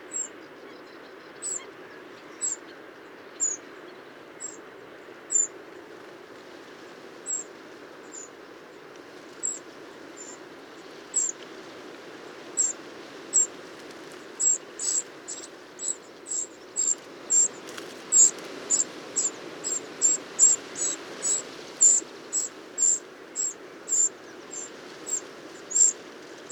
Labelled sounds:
Eurasian Wren (Troglodytes troglodytes)
- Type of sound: begging call